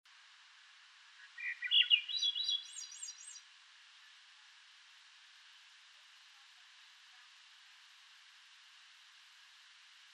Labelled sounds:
Swainson's Thrush (Catharus ustulatus)
- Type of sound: song
- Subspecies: swainsoni
- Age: adult
- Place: Thomas Canyon Campground, Elko County, Nevada, United States
- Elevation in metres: 2200
- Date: 2018-06-11 17:52
- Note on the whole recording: probably the same bird as recorded on 10 June here; singing from an interior perch 5 m up in 8-9 m aspen grove; wind and stream filtered; interval shortened at 6:01; C. u. almae = swainsoni of IOC